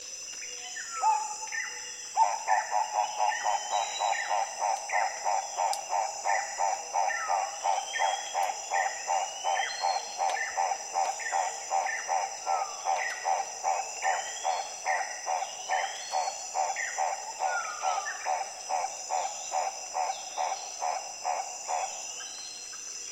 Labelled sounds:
Yellow-billed Turaco (Tauraco macrorhynchus)
- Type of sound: song
- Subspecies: macrorhynchus
- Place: Parc National de la Forêt de Taï, Ivory Coast
- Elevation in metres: 130
- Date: 2017-01-16 09:00